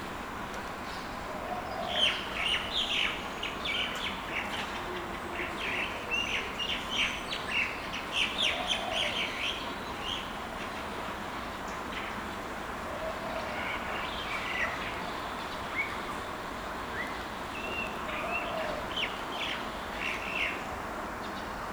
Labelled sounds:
Crested Myna (Acridotheres cristatellus)